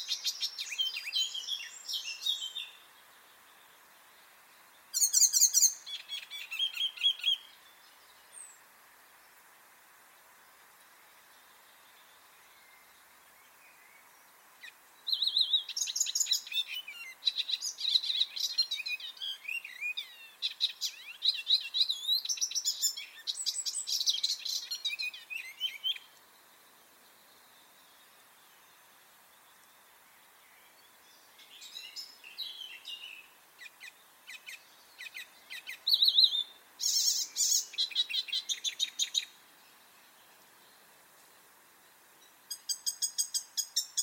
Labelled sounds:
Icterine Warbler (Hippolais icterina)
- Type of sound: song